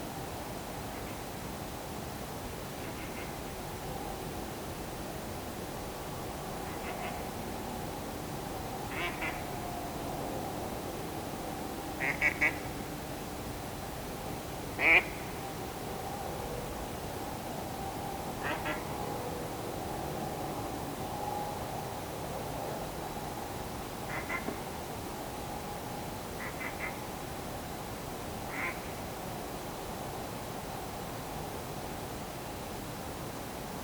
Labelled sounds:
Mallard (Anas platyrhynchos)
- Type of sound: nocturnal flight call
- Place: Massena (near Villeneuve-d'Ascq), Nord, Hauts-de-France, France
- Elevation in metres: 30
- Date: 2023-05-03 02:12
- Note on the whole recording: Normalized at -3 dB SNR(ISO/ITU) of -27.98 dB